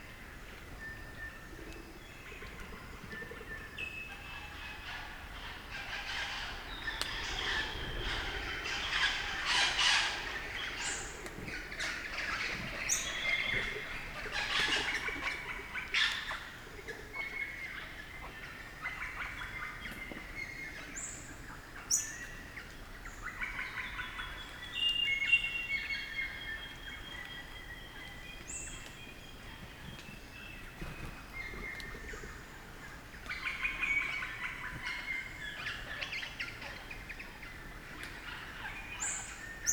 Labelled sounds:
Crimson Rosella (Platycercus elegans)
- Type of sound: call, song
- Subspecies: elegans
- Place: Gloucester Tops, New South Wales, Australia
- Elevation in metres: 1200
- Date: 2021-03-06 14:30